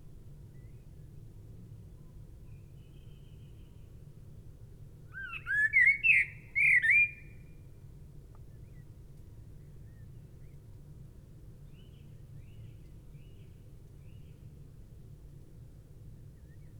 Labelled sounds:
Common Blackbird (Turdus merula)
- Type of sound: song